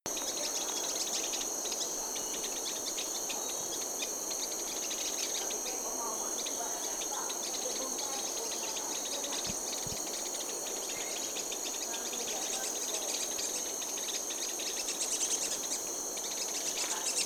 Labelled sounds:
Chestnut-crested Yuhina (Staphida everetti)
- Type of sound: call
- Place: Sarawak; Sri Aman Division, Batang Ai National Park, Lubang Baya field station, Malaysia
- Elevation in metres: 150
- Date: 2017-10-10 09:35